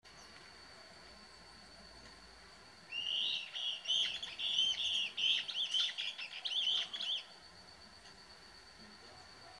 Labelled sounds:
Yellow-bellied Elaenia (Elaenia flavogaster)
- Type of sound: song
- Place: Fusagasugá, Cundinamarca, Barrio Manila, Colombia
- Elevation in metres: 1700
- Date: 2022-02-06 07:57